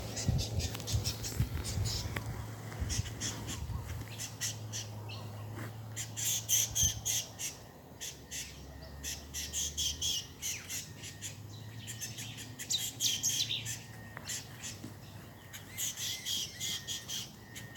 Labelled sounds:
Brown Honeyeater (Lichmera indistincta)
- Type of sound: call
- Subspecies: indistincta
- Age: adult
- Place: Lee Point, Darwin Municipality, Northern Territory, Australia
- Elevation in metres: 10
- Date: 2021-10-22 07:32
- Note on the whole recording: adult calling while foraging brought more Brown Honeyeaters to feed at the same source, some of which added a few vocalisations, but still the bulk of calls from the original bird